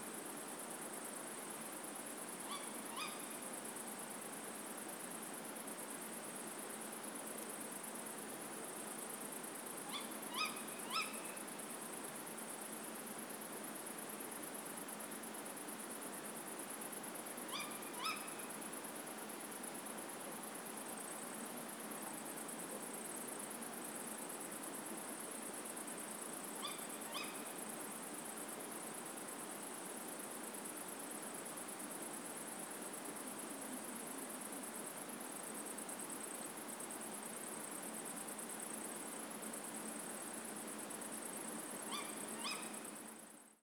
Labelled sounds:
Tawny Owl (Strix aluco)
- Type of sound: call